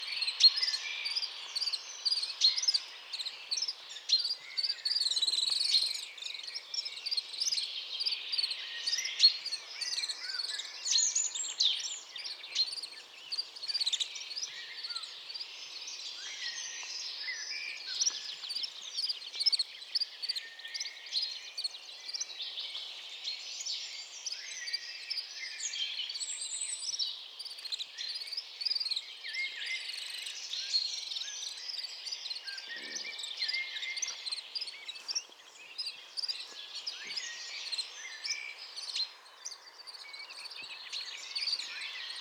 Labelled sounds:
European Crested Tit (Lophophanes cristatus)
- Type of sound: aberrant, alarm call, dry trill
- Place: Saint-Pierre, Jura, Bourgogne-Franche-Comté, France
- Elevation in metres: 900
- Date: 2021-04-25 07:00